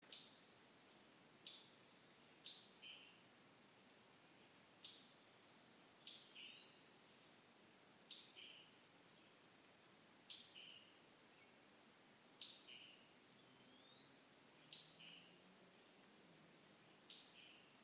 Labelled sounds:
Scarlet Tanager (Piranga olivacea)
- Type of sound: call
- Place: Hamilton, Hamilton Division, Ontario, Canada
- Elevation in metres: 220
- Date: 2019-07-07 17:30